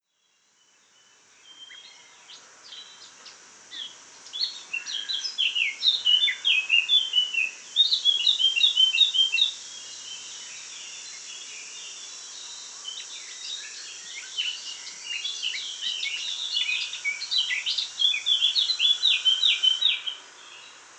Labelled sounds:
Eurasian Blackcap (Sylvia atricapilla)
- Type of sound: song, leiern song
- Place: Montecchia di Crosara, Provincia di Verona, Veneto, Italy
- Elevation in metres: 480
- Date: 2018-06-24 12:00